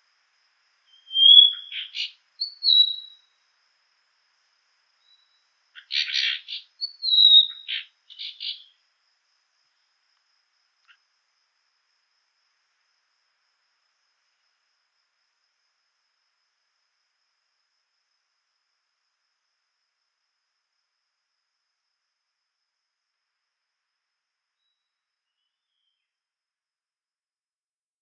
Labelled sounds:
White-crowned Robin-Chat (Cossypha albicapillus)
- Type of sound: song